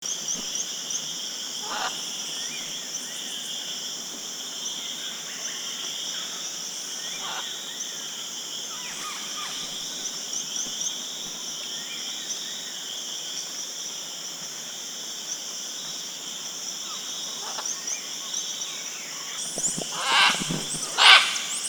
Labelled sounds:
Scarlet Macaw (Ara macao)
- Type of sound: call
- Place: Cujubim, Rondônia, Brazil
- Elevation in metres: 110
- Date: 2014-11-12 07:00